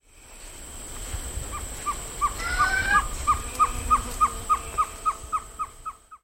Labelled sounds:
Guianan Toucanet (Selenidera piperivora)
- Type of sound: call
- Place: Rio Grande forest reserve, Bolívar, Venezuela
- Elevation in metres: 160
- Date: 2002-11-23 00:00